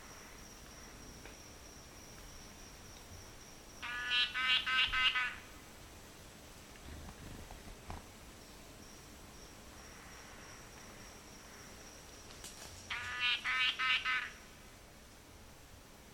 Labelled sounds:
Saffron-crested Tyrant-Manakin (Neopelma chrysocephalum)